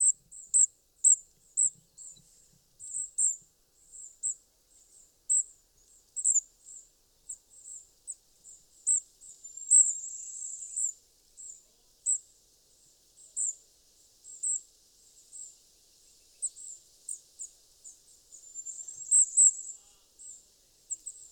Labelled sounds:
Common Firecrest (Regulus ignicapilla)
- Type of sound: call
- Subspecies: ignicapilla
- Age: juvenile
- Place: Saint-Bauzille-de-Putois, Hérault, Occitanie, France
- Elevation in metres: 280
- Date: 2019-05-12 11:30
- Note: wildtronic mono amplified TAscam DR05 4 young birds beginning to adults